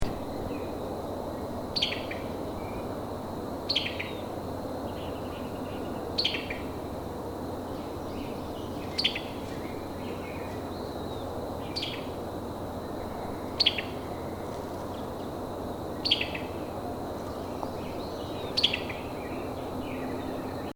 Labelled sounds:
Summer Tanager (Piranga rubra)
- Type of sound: call
- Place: Eastside Bosque, So Valley, Bernalillo County, New Mexico, United States
- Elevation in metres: 1500
- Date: 2017-06-10 07:29
- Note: Making an extended call sound, while perched about 2 ft above ground in a small shrub in cottonwood grove. With each call it faced a different direction, hopping first t one side then to the other